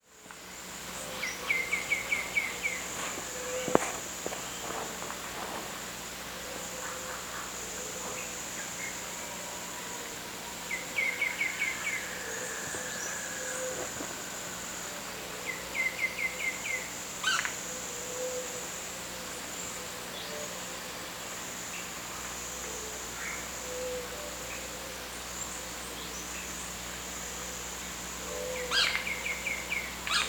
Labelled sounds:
White-winged Becard (Pachyramphus polychopterus)
- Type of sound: song
- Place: Caño Orosi, Finca Candalayes, Vereda Candalayes, Trinidad, Casanare, Colombia
- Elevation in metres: 180
- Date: 2012-07-19 13:30
- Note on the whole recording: Bosque de Galeria.Reference:OHMJPLB_B4